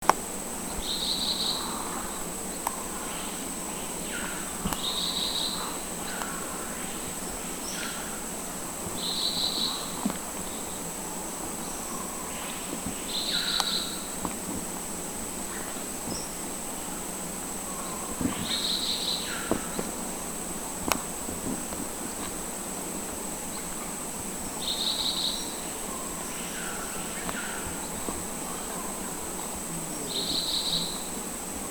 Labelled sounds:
Rufous-bellied Euphonia (Euphonia rufiventris)
- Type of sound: song
- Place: Cujubim, Rondônia, Brazil
- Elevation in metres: 110
- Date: 2014-11-04 08:00
- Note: FCF1154 - Fonoteca Casa da Floresta